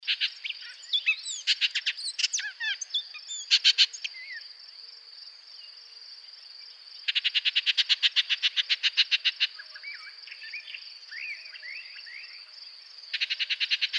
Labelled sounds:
Bullock's Oriole (Icterus bullockii)
- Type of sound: call, dawn song
- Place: Portal, Arizona, United States
- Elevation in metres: 1400
- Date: 2014-07-21 04:57
- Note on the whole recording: From the start of the dawn song except one rattle, and it is just rattles for 2:40; divided recording, this being the second part; near the end, at about 19:10 minutes [so in second part at 9:23], there was a vigorous chase by this adult male (the one I have recorded often) of a bird that was not an adult male that went off into the distance, bringing song to an end for a while, plus the House Finches are taking over the acoustic environment; the singing bird made at least 11 major changes of clumps, plus additional within-clump moves, the bird singing the entire time from short mesquites (under 2m) outside of the riparian; some songs are long, e.g., from 5:55 for over 10 seconds